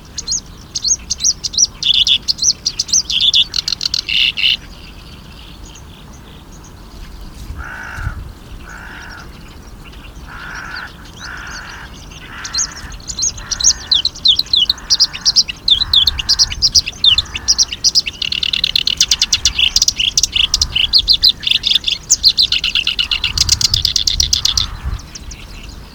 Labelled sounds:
Black-browed Reed Warbler (Acrocephalus bistrigiceps)
- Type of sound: song